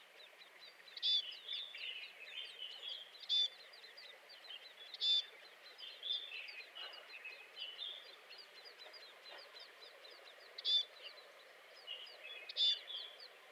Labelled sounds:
Scaly-breasted Munia (Lonchura punctulata)
- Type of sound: begging call